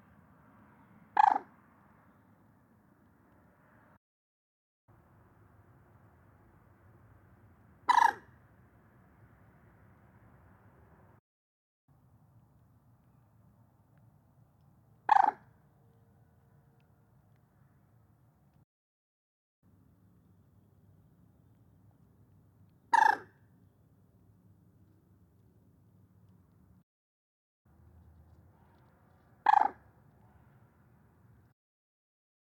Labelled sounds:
Common Moorhen (Gallinula chloropus)